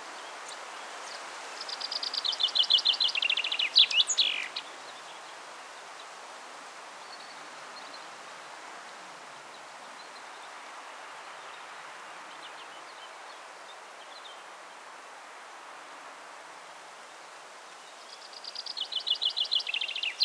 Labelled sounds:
Common Chaffinch (Fringilla coelebs)
- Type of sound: song